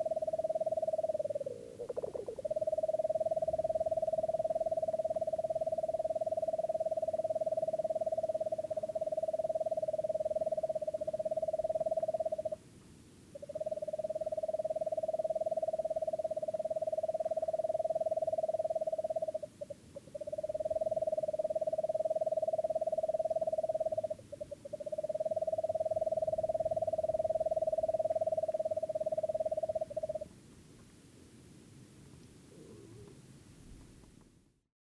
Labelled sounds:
Lesser Nighthawk (Chordeiles acutipennis)
- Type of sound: song